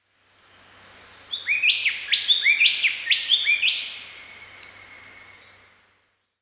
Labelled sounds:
Australian Golden Whistler (Pachycephala pectoralis)
- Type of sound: song
- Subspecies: pectoralis
- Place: Nightcap National Park (near Nightcap), New South Wales, Australia
- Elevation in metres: 460
- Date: 2015-05-29 07:00